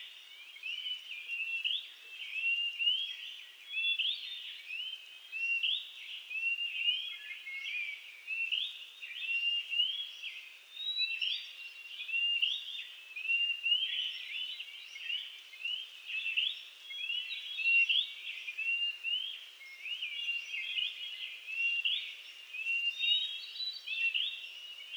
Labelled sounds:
Greater Pewee (Contopus pertinax)
- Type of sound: dawn song